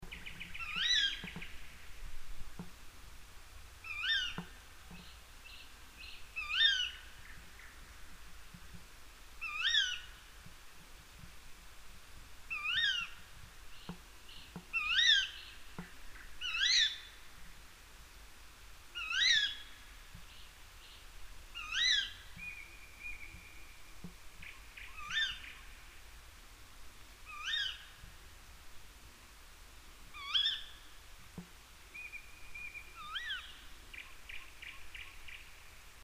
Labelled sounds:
Tawny Owl (Strix aluco)
- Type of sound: call
- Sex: female
- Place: Forest near Pen-cattle village, Poland ( Las w pobliżu wsi Zagrody), Poland
- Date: 2012-05-18 01:25
- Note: Female begging for food to male singing about 800m further